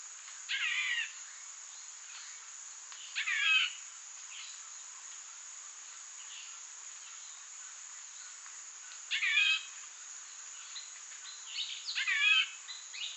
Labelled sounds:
Rose-throated Tanager (Piranga roseogularis)
- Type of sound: call
- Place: Sendero de Xocen, Mexico
- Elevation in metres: 30
- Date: 2016-08-12 16:00